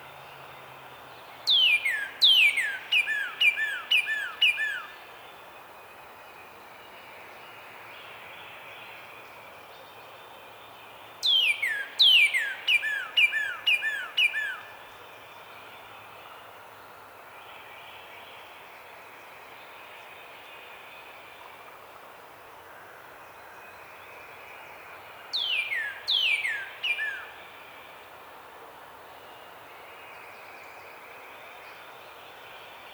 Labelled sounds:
Northern Cardinal (Cardinalis cardinalis)
- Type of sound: song